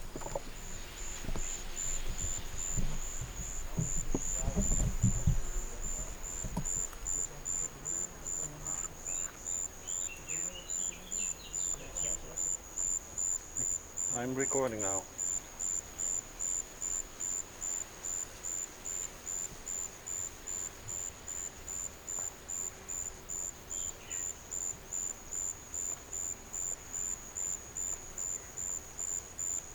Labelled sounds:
Reed Cricket (Natula averni)
- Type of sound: calling song
- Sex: male
- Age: adult
- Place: Calabria, mouth of the river Crati (sea level), Italy
- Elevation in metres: 1
- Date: 2010-06-17 16:26
- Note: Calling song, 30°C